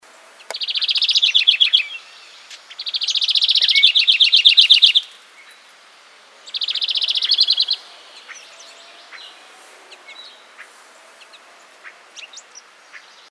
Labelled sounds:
House Wren (Troglodytes aedon)
- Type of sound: song
- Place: W Lancaster, Lancaster Co., Pennsylvania, United States
- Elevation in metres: 130
- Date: 2012-05-08 09:55
- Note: Response to playback (of a Peruvian bird) from the same bird as in XC101420 perched about 2m up in dogwood at edge of suburban yard. Songs from South America that sound more like North American birds seem to get stronger responses